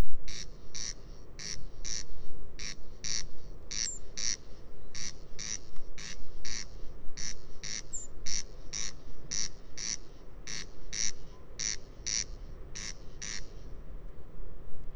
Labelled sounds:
Corn Crake (Crex crex)
- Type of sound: song
- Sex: male
- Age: adult
- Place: Tory Island, County Donegal, County Donegal, Ireland
- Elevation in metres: 10
- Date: 2023-06-16 23:30